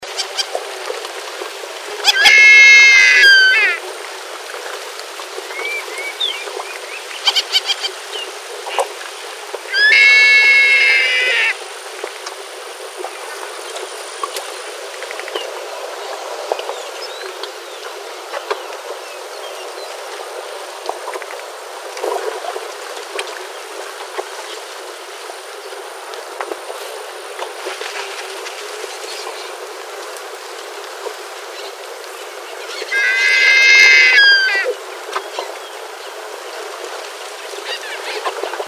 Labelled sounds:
Chaco Eagle (Buteogallus coronatus)
- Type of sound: call
- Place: South of San Pedro, Beni dept., Bolivia
- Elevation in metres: 150
- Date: 2010-09-11 13:10